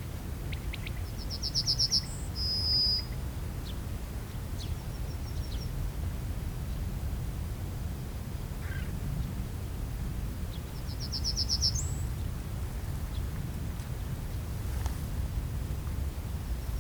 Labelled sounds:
Common Quail (Coturnix coturnix)
- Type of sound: song